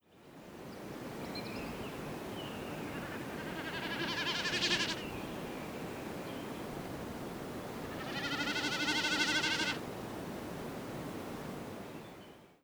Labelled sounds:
Common Snipe (Gallinago gallinago)
- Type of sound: drumming
- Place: Vihtra, Põhja-Pärnumaa Rural Municipality, Pärnu County, Estonia
- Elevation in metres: 30
- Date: 2022-04-22 06:30